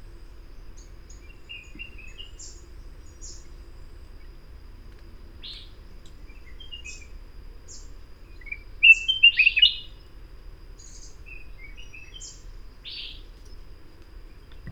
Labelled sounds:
Flame-throated Bulbul (Rubigula gularis)
- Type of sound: call